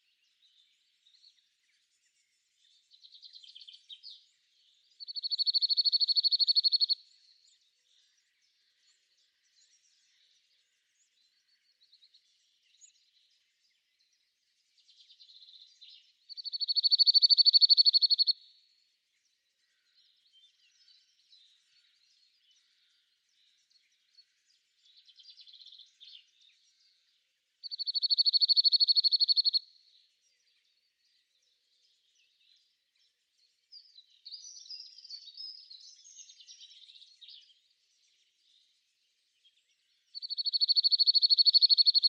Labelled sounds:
Cirl Bunting (Emberiza cirlus)
- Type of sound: song